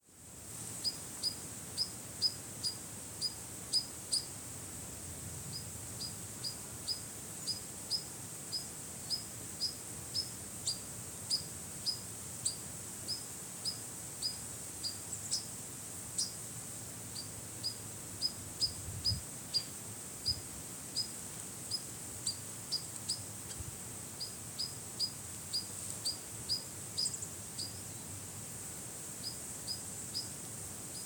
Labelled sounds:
European Pied Flycatcher (Ficedula hypoleuca)
- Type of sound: call
- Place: Verrayes (near Lauzon), Valle d'Aosta, Valle d'Aosta, Italy
- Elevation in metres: 1500
- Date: 2021-08-17 11:11